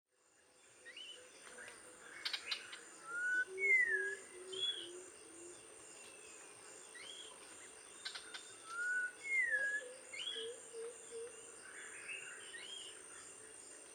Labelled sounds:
White-tailed Alethe (Alethe diademata)
- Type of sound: begging call, song
- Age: juvenile
- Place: Kakum NP, Ghana
- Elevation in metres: 140
- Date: 2017-11-05 08:45